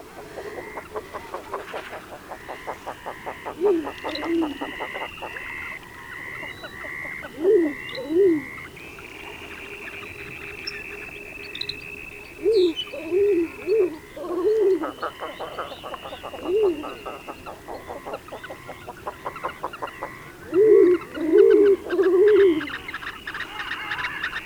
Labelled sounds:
King Eider (Somateria spectabilis)